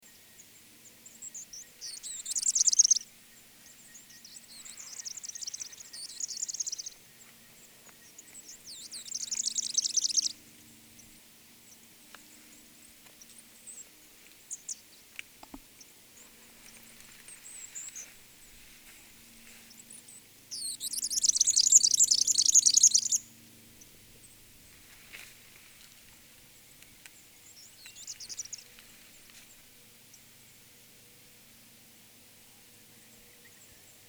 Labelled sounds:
Purple-backed Fairywren (Malurus assimilis)
- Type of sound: song
- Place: Wild Dog Hill area, Whyalla, South Australia, Australia
- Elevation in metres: 70
- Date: 2015-10-29 08:37